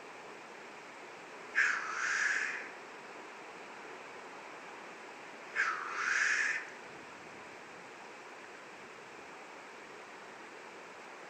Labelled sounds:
Black Grouse (Lyrurus tetrix)
- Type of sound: song
- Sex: male
- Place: Straumsbukta, Norway
- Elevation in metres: 20
- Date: 2015-04-25 23:00
- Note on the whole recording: DIY mic in parabola left overnight Zoom h4n